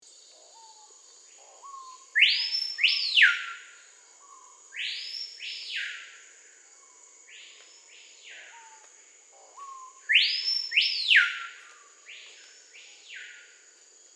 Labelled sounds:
Screaming Piha (Lipaugus vociferans)
- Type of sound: song
- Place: Cristalino Jungle Lodge, MT, Brazil
- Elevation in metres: 250
- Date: 2009-08-29 06:50